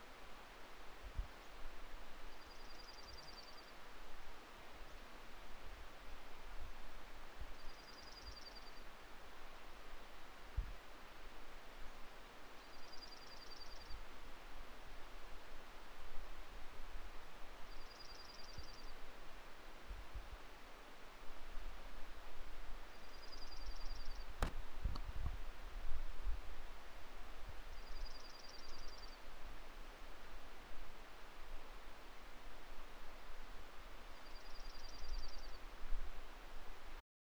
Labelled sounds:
Dark-eyed Junco (Junco hyemalis)
- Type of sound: song